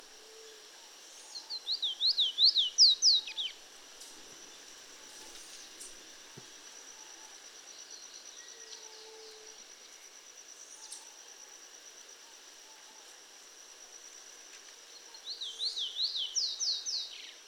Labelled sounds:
Cinnamon-rumped Seedeater (Sporophila torqueola)
- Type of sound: song
- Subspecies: torqueola
- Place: Puente San José, San Pedro Mixtepec, Oaxaca, Mexico
- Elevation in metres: 60
- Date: 2022-08-09 13:44